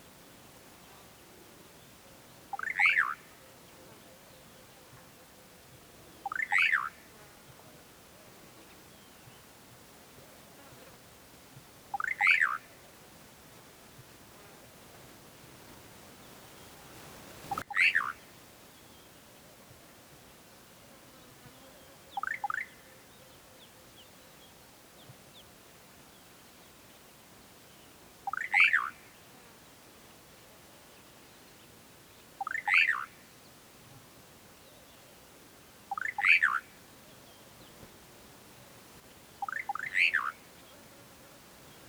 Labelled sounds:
Slate-colored Boubou (Laniarius funebris)
- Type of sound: call, song
- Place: West Kochia (near Homa Bay), Rangwe, Homa Bay County, Kenya
- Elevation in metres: 1300
- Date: 2023-06-01 07:30